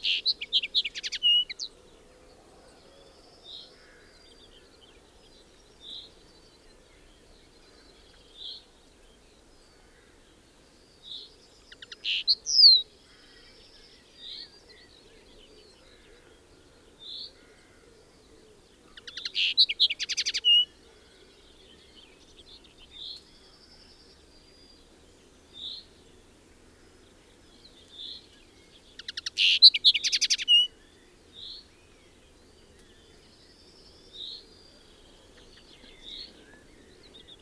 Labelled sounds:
Common Linnet (Linaria cannabina)
- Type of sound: song